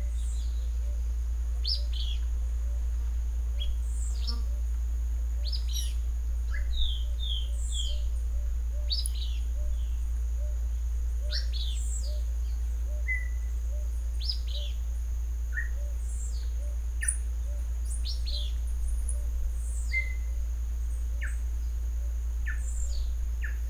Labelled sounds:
Willow Flycatcher (Empidonax traillii)
- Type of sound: song